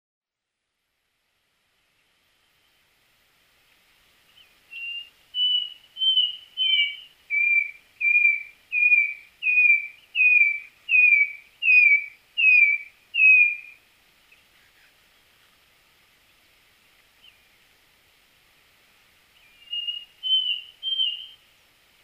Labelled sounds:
Brushland Tinamou (Nothoprocta cinerascens)
- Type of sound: Song
- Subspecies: cinerascens
- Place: Cuna Boscosa en Laguna El Palmar, Vera, Santa Fe, Argentina
- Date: 2008-10-28